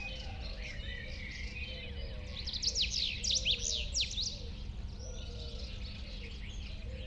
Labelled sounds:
House Bunting (Emberiza sahari)
- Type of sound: song
- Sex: male
- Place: Massa, Chtouka Ait Baha Province, Souss-Massa, Morocco
- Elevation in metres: 20
- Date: 2024-03-04 07:30
- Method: in the hand